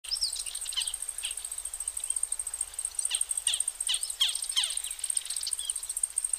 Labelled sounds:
Montagu's Harrier (Circus pygargus)
- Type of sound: call
- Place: bollullos par del condado, huelva, andalucía, Spain
- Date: 2016-06-25